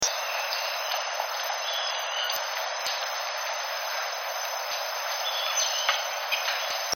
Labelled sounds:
Tiny Tyrant-Manakin (Tyranneutes virescens)
- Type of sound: song
- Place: Presidente Figueiredo, Amazonas, Brazil
- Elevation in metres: 50
- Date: 2010-07-22 11:15